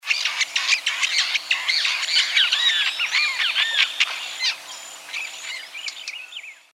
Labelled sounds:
Amazon Kingfisher (Chloroceryle amazona)
- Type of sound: song
- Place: Maraú, BA. Campinho, Brazil
- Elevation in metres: 50
- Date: 2001-01-22 07:05
- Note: Same place. End of natural song by a bird displaying to another